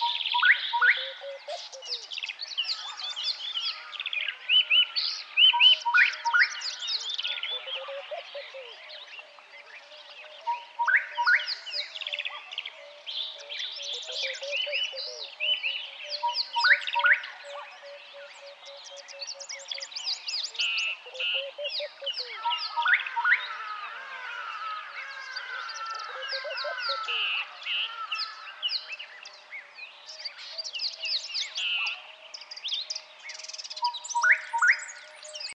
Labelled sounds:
Gorgeous Bushshrike (Telophorus viridis)
- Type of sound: song